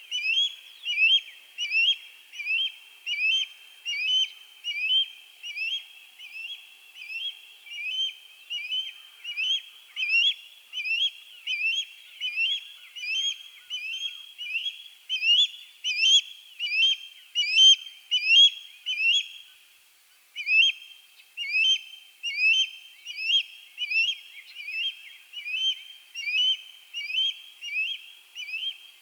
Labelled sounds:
Western Osprey (Pandion haliaetus)
- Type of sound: display flight